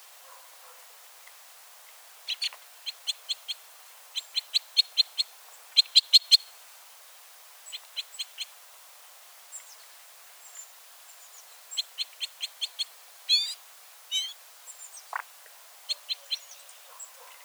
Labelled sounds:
Two-barred Crossbill (Loxia leucoptera)
- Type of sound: song